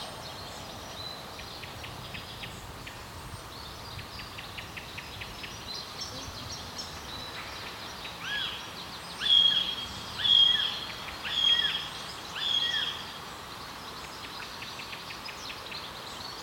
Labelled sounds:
Northern Goshawk (Accipiter gentilis)